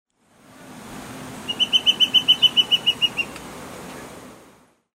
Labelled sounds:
Western Fire-eye (Pyriglena maura)
- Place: Mocoa, Putumayo, Colombia
- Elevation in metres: 650
- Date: 2021-12-22 09:00